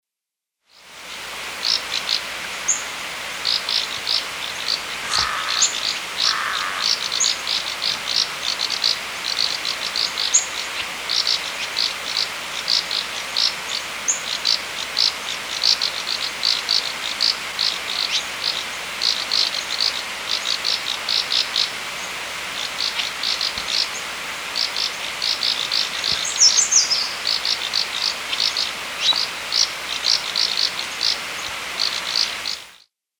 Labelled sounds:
Rufous-vented Yuhina (Yuhina occipitalis)
- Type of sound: call
- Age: adult
- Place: Dhap Kharka camp, Sankhuwasabha (near Yaphu), Koshi, Eastern Development Region, Nepal
- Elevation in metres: 2600
- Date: 1990-03-30 07:45